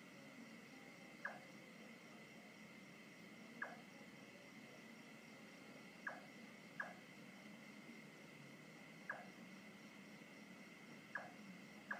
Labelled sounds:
Large-tailed Nightjar (Caprimulgus macrurus)
- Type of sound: call